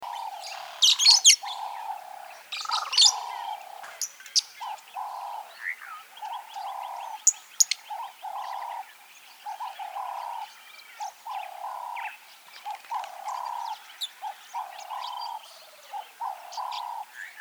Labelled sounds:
Fischer's Lovebird (Agapornis fischeri)
- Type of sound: call
- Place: Ndutu Safari Lodge, Ngorongoro, Arusha Region, Tanzania
- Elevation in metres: 1600
- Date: 2017-11-03 06:41